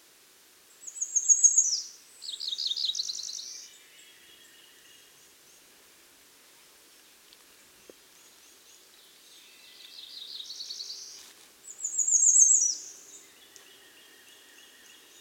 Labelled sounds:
American Redstart (Setophaga ruticilla)
- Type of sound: song